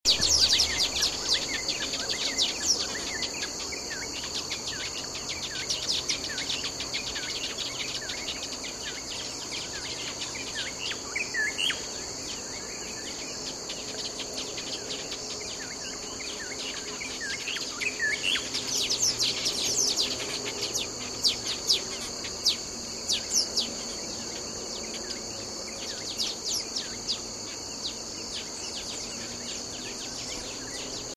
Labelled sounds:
Black-headed Weaver (Ploceus melanocephalus)
- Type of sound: call, song
- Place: hrs Rwanda Golf Club, Kigali
- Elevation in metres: 1400
- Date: 2012-01-16 18:40